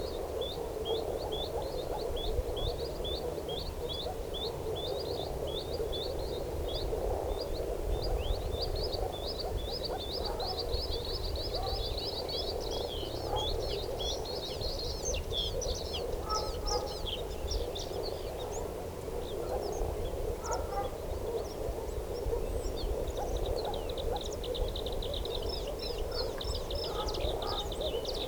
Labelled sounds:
Bluethroat (Luscinia svecica)
- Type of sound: song